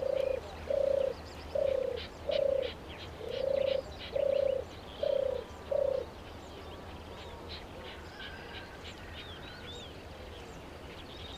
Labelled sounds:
European Turtle Dove (Streptopelia turtur)
- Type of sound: song